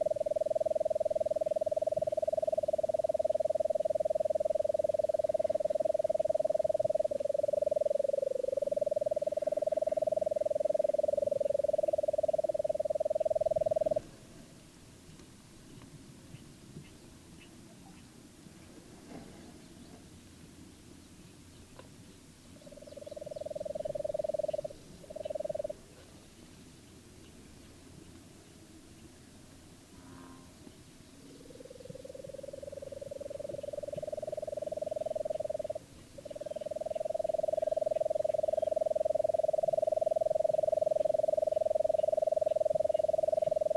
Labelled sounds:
Lesser Nighthawk (Chordeiles acutipennis)